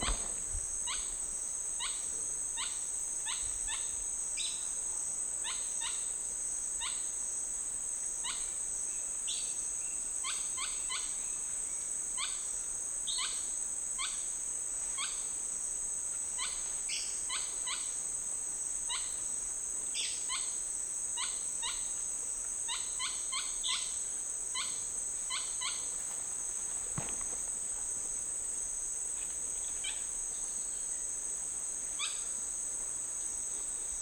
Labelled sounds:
Sulphur-bellied Tyrant-Manakin (Neopelma sulphureiventer)
- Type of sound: call
- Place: Baures (near Cotoca), Itenez, Beni Department, Bolivia
- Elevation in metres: 220
- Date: 2021-05-17 16:49
- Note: Dante Buzetti helped to identity this species